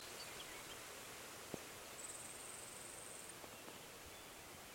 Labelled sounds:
Grasshopper Sparrow (Ammodramus savannarum)
- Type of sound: song
- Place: Cavan-Monaghan (near Cavan), Peterborough County, Ontario, Canada
- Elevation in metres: 280
- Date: 2015-05-24 06:00
- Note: Singing from hayfield W of Jones 1/4 line. Continuing at this location for at least last 3 years